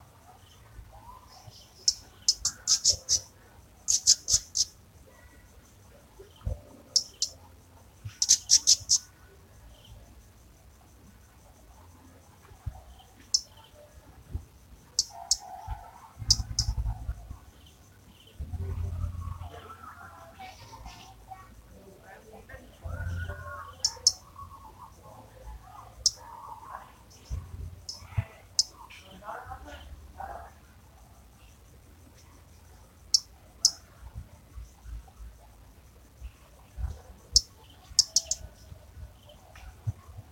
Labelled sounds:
Tickell's Blue Flycatcher (Cyornis tickelliae)
- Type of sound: call
- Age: adult
- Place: Dhanpuri, Panchmahal, Gujarat, India
- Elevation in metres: 120
- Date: 2021-02-20 19:00